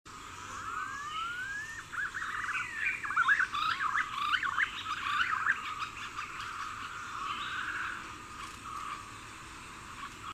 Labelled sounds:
Orange-breasted Green Pigeon (Treron bicinctus)
- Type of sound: song
- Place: Maem, North Goa, Goa, India
- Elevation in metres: 30
- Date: 2007-01-22 07:00